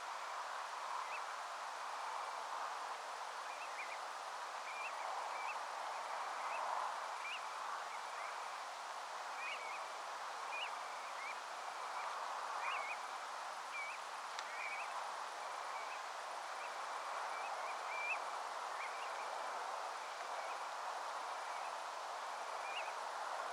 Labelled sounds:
Common Ringed Plover (Charadrius hiaticula)
- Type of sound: nocturnal flight call